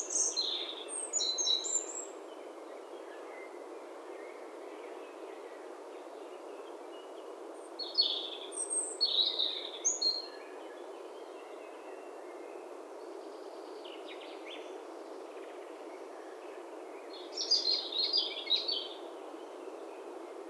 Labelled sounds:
European Robin (Erithacus rubecula)
- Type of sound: song